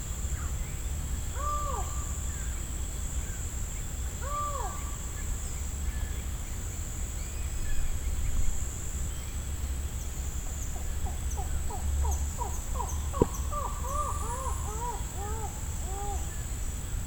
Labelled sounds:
Collared Forest Falcon (Micrastur semitorquatus)
- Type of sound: song